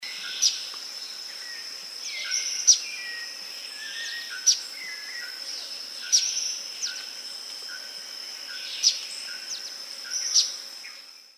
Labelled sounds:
White-thighed Swallow (Atticora tibialis)
- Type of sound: call
- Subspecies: tibialis
- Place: Ubatuba, SP. Folha Seca, Brazil
- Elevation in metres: 30
- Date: 1999-12-29 07:37
- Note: Edge of humid forest. Single bird on a dead tree